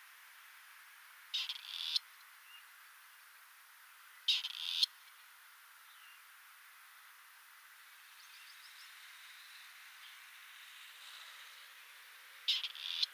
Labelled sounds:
Grey Partridge (Perdix perdix)
- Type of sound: song